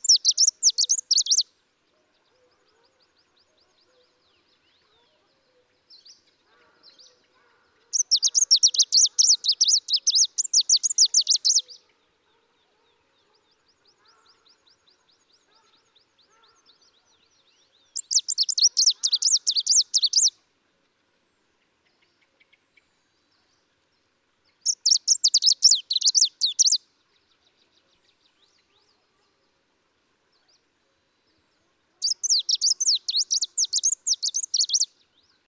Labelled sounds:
Greenish Warbler (Phylloscopus trochiloides)
- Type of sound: song